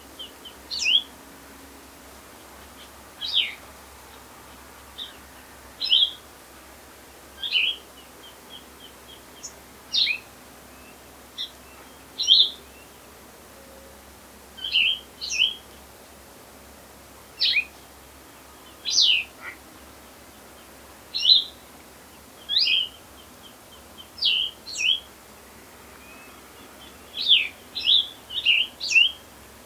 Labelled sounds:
Cassin's Vireo (Vireo cassinii)
- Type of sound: song
- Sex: male
- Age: adult
- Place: Butte Valley Wildlife Area, Siskiyou County, California, United States
- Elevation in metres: 1300
- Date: 2020-07-29 08:30